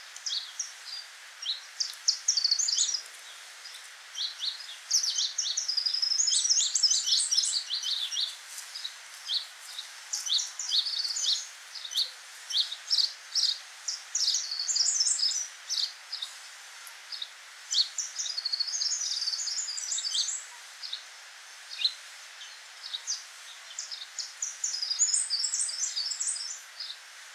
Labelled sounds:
Purple-banded Sunbird (Cinnyris bifasciatus)
- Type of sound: song
- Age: adult
- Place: Family Cottage, Bagamoyo, Pwani Region, Tanzania
- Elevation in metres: 10
- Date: 2018-12-15 07:00
- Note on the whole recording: Droprig near lodge, bushy area near the coast